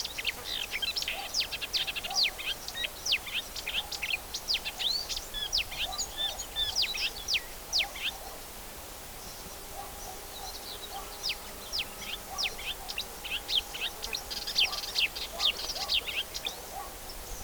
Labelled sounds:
Marsh Warbler (Acrocephalus palustris)
- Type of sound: song